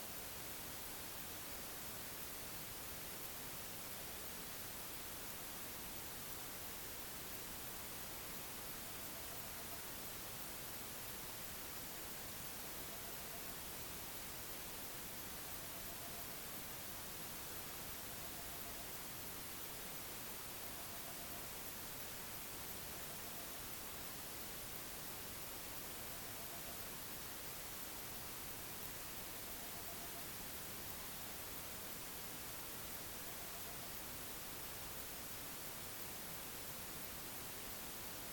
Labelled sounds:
Boreal Owl (Aegolius funereus)
- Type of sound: song